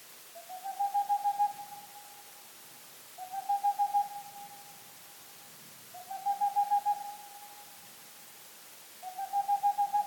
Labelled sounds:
Boreal Owl (Aegolius funereus)
- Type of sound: song